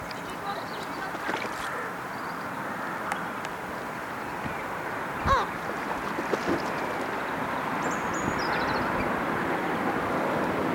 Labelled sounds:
Mediterranean Gull (Ichthyaetus melanocephalus)
- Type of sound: flight call
- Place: Rostellan Lake, County Cork, Ireland
- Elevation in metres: 0
- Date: 2018-03-05 14:00
- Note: Call from a bird as it left the lake